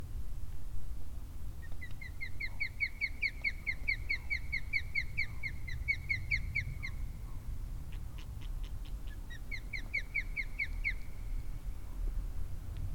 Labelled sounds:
Western Osprey (Pandion haliaetus)
- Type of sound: alarm call, call
- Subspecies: haliaetus
- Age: adult
- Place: Mark Municipality, Västra Götaland County, Sweden
- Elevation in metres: 160
- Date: 2022-07-17 11:00